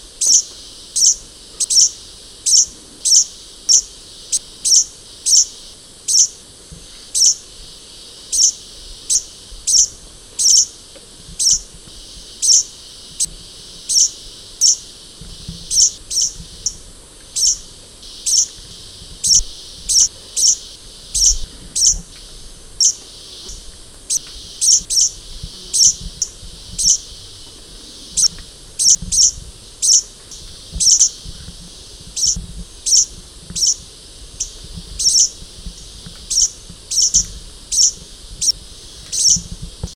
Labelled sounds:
Long-billed Hermit (Phaethornis longirostris)
- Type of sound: song